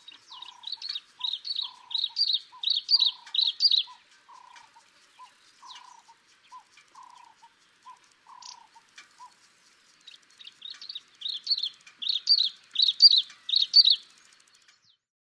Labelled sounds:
Long-billed Crombec (Sylvietta rufescens)
- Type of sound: song